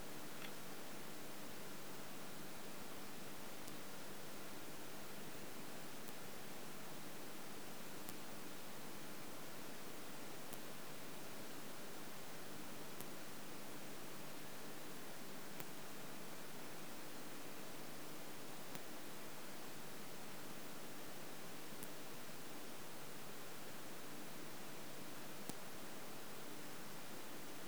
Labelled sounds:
Speckled Bush-cricket (Leptophyes punctatissima)
- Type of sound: calling song
- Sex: male
- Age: adult
- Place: Lefkas, Vasiliki, Greece
- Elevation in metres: 10
- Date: 1980-07-21
- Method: studio recording
- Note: Filename: lepu8002_250.wav; light: position-detection lamp; tape no.: R80-4; oder CH0742